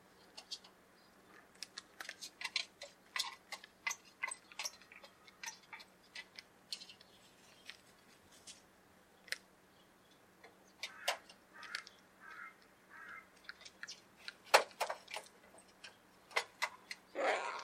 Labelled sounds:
Hooded Crow (Corvus cornix)